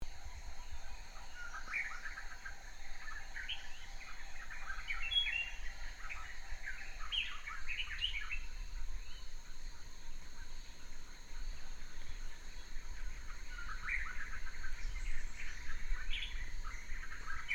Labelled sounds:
Little Greenbul (Eurillas virens)
- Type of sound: song
- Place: BBPP Field Station, Moka, Bioko Sur, Equatorial Guinea
- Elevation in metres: 1400
- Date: 2014-12-22 08:30
- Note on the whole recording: The bird was singing from the top of a tree along the edge of mature secondary and active agricultural areas. The recording was not modified in any way, and the bird was singing naturally. EDITED 30 JAN 2023: When this bird was recorded, it was in the vicinity of Arizelocichla tephrolaema and apparently misattributed to them